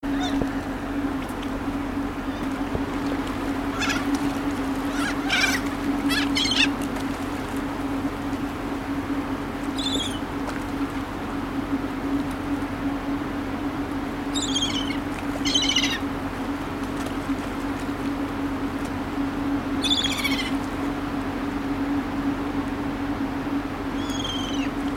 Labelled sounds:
White-eyed Gull (Ichthyaetus leucophthalmus)
- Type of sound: sounds when they feed from the water surface
- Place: Djibouti Anchorage, Djibouti
- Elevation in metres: -10
- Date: 2018-10-16 05:00
- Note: Recorded with my ZOOM H5 Handy recorder. High Pass Filter applied with Audacity Early morning, around 5 o´clock, still dark and I have maybe 10 birds feeding from the surface next to the boat. Recording from maybe 20 meters straight above the birds. We can hear some water splashes between the bird sound. Still dark so I never took any pictures of the birds. I usually don´t like recordings of birds in groups But as I could hear it it was only one bird at the time making the sound when coming to the surface, or if it was when leaving as it just to a part of a second to get whatever they were eating